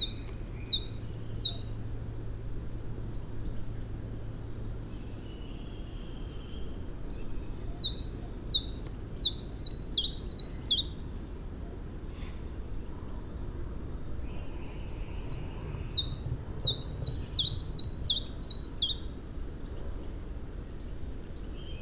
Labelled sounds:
Common Chiffchaff (Phylloscopus collybita)
- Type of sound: song